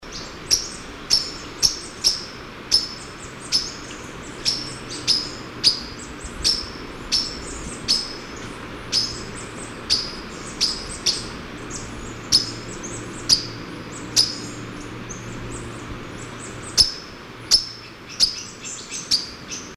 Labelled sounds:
Pacific Tuftedcheek (Pseudocolaptes johnsoni)
- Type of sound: call
- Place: El Oro: Reserva Buenaventura 9 km WNW Piñas, Ecuador
- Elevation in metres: 900
- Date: 1991-04-14 06:20